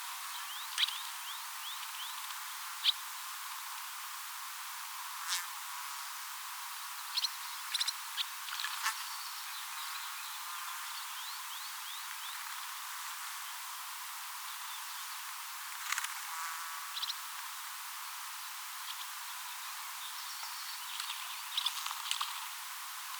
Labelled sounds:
Barn Swallow (Hirundo rustica)
- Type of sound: call
- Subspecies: tytleri
- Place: Tankhoy, Kabansky District, Zapovednik Reserve, Buryatiya Republits, Russia, Russian Federation
- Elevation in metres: 525
- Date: 2018-05-31 10:14